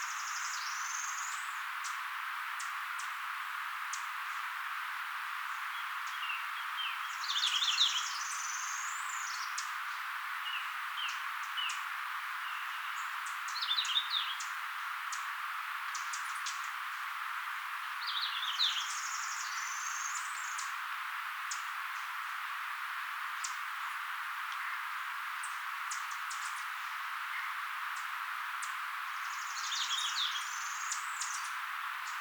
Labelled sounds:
Ashy-throated Bush Tanager (Chlorospingus canigularis)
- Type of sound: song